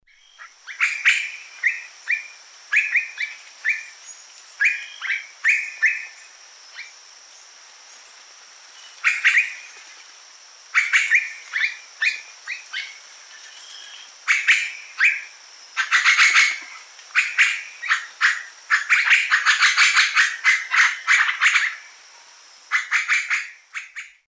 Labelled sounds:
Russet-backed Oropendola (Psarocolius angustifrons)
- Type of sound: call
- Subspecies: atrocastaneus
- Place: Pichincha: Mindo area, Ecuador
- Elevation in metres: 1400